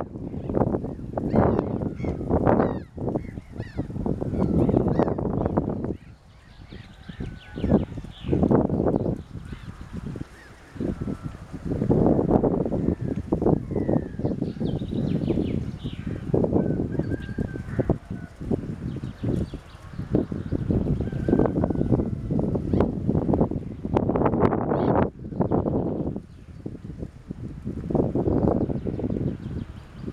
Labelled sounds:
Black-headed Gull (Chroicocephalus ridibundus)